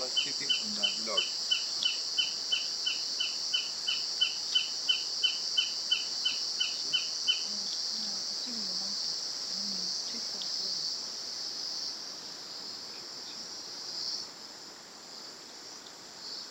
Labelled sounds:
Choco Tapaculo (Scytalopus chocoensis)
- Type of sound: song